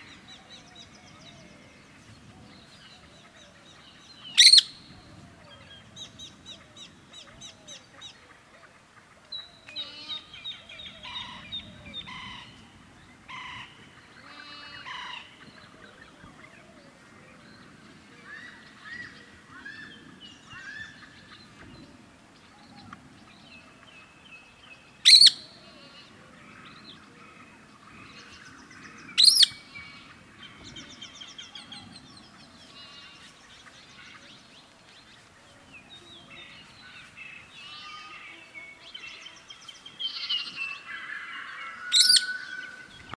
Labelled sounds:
Cuban Parakeet (Psittacara euops)
- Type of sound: call